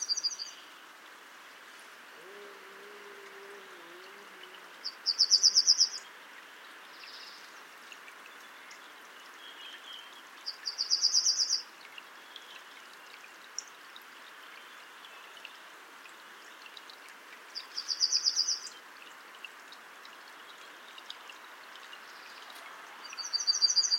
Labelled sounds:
Yellowhammer (Emberiza citrinella)
- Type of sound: song